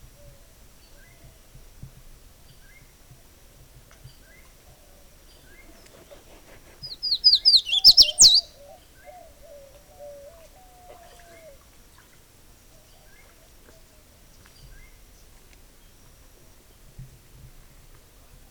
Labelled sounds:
Mangrove Warbler (Setophaga petechia)
- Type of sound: call